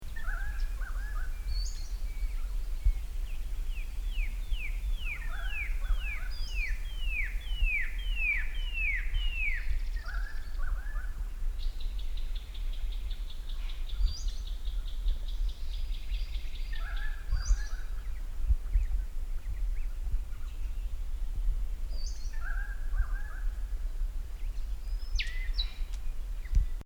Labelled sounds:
Rufous Whistler (Pachycephala rufiventris)
- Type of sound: song
- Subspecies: rufiventris
- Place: Mogo Creek, Yengo National Park, New South Wales, Australia
- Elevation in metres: 240